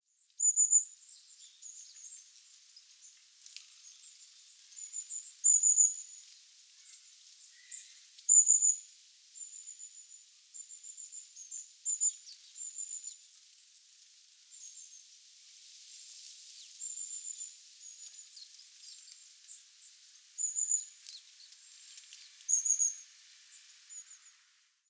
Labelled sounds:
Long-tailed Tit (Aegithalos caudatus)
- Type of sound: call
- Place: Great Britain (near Saint Mellons), Cardiff, Wales, United Kingdom
- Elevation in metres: 10
- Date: 2021-08-28 09:22